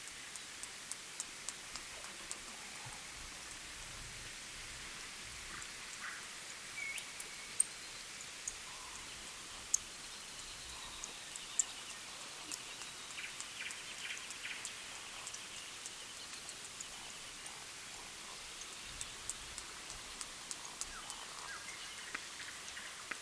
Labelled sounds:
Common Noctule (Nyctalus noctula)